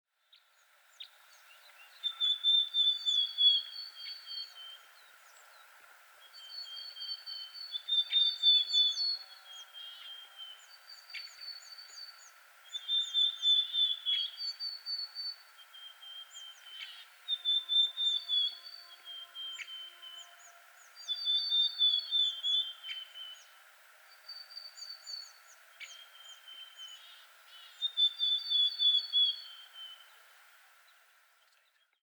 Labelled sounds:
Willow Tit (Poecile montanus)
- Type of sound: song
- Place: Gmina Lipowiec Kościelny, Mława County, Masovian Voivodeship, Poland
- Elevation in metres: 160
- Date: 2014-02-08 08:30